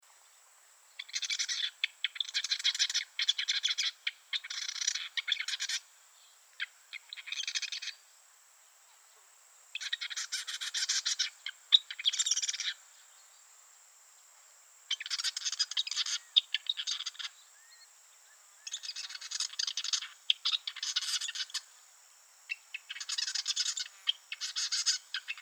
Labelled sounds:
Marsh Wren (Cistothorus palustris)
- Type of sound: subsong
- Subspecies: plesius
- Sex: male
- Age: adult
- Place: San Simon Cienega, Cochise County, Arizona, United States
- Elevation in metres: 1100
- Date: 2022-09-10 07:16
- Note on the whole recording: migrant; I think subsong from a hatch year, but can't prove anything!; in flooded grass and Juncus at the edge of a pond; subsp. based on distributional probabilities